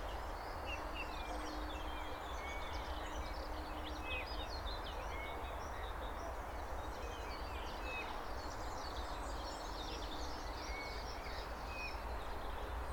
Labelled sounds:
Eurasian Bullfinch (Pyrrhula pyrrhula)
- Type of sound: song